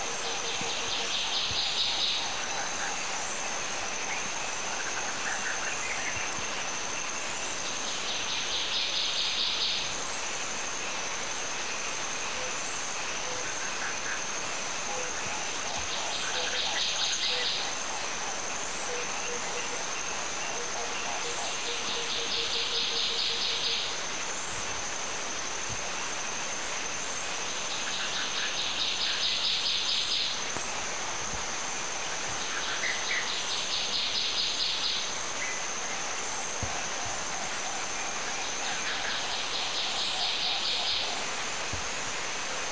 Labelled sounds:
Evergreen Forest Warbler (Bradypterus lopezi)
- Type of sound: song
- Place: Lulalo-camp_Nyumbanitu, Tanzania
- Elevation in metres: 1400
- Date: 2002-12-26